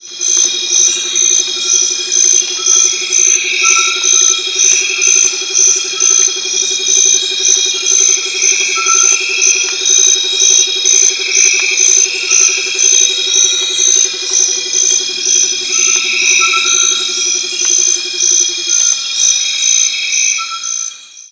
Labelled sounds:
White-fronted Scops Owl (Otus sagittatus)
- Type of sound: song
- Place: Mersing (near Jementah), Johor, Malaysia
- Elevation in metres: 50
- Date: 2017-06-16 09:00